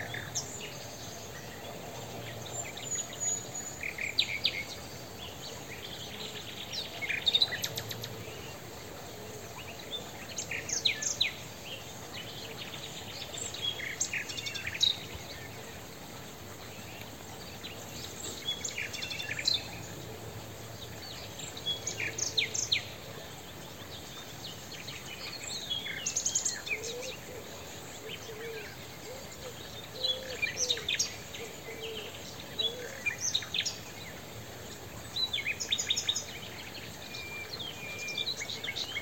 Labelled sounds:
Common Nightingale (Luscinia megarhynchos)
- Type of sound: song